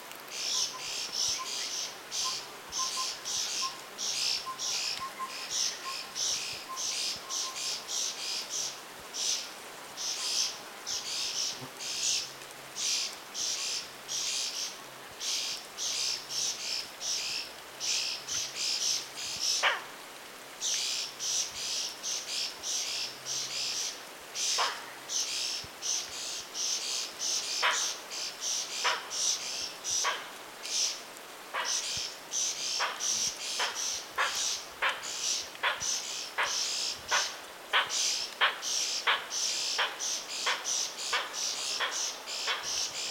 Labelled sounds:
Bhutan Laughingthrush (Trochalopteron imbricatum)
- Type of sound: call
- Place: below Lama Camp, India
- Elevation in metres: 2200
- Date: 2017-03-07 09:00
- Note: A few birds on north slope, 2 km below the camp